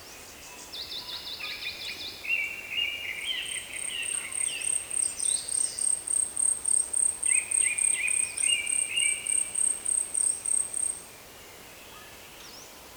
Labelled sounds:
Asian Stubtail (Urosphena squameiceps)
- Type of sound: song